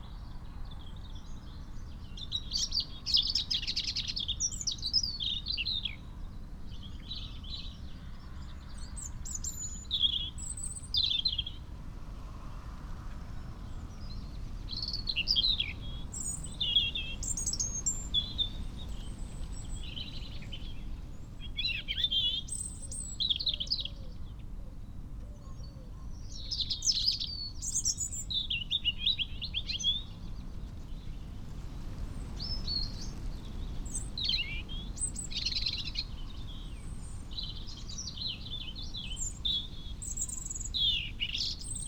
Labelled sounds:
European Robin (Erithacus rubecula)
- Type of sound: song